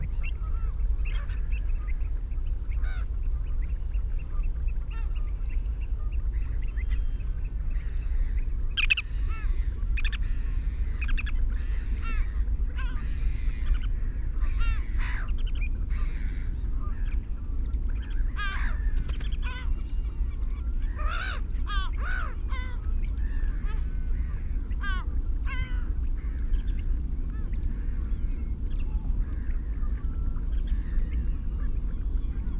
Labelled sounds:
Black-headed Gull (Chroicocephalus ridibundus)
- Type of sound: call